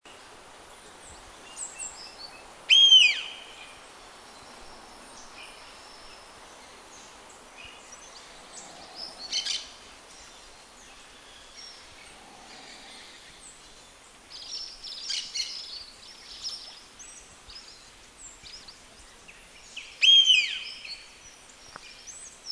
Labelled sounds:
Grey-lined Hawk (Buteo nitidus)
- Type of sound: call
- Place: Serra de Baturité, Ceará, Brazil
- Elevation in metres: 800
- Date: 2006-10-30